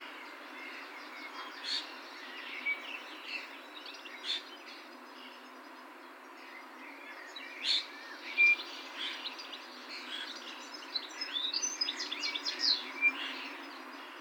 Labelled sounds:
European Goldfinch (Carduelis carduelis)
- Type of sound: call, song
- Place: Bobingen / Schwettinger -in Bayern, Germany
- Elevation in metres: 516
- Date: 2021-05-10